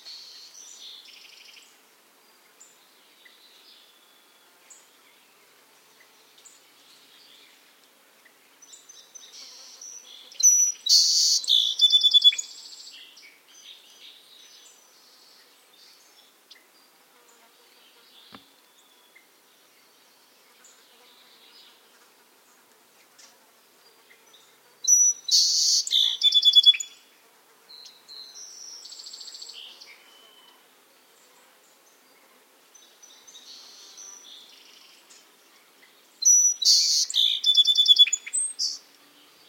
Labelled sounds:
Song Sparrow (Melospiza melodia)
- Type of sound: song